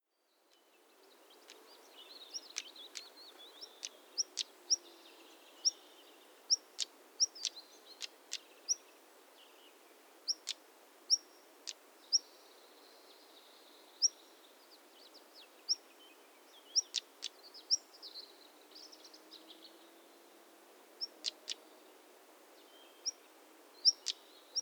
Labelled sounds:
European Stonechat (Saxicola rubicola)
- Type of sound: alarm call, call
- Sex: male
- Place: Gmina Wyry (near Wyry), mikołowski, śląskie, Poland
- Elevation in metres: 260
- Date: 2020-06-02 21:28
- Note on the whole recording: Clearing in the mixed forest, high pass filter 300 Hz 48 dB, ZOOM H1n